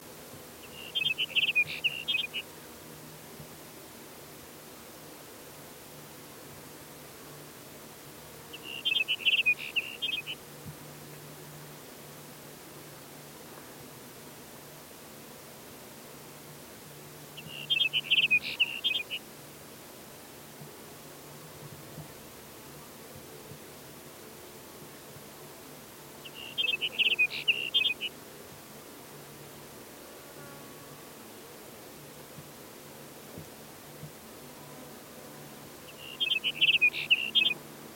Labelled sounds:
Sagebrush Sparrow (Artemisiospiza nevadensis)
- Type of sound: song
- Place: Fish Slough Road, Mono County, California, United States
- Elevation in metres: 1300
- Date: 2015-07-11 09:57
- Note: Recorded in an area with low desert scrub near Fish Slough. Equipment: Olympus LS-10S, Sennheiser ME62 microphone, and a Telinga 22 inch dish. Modifications to the file: cropped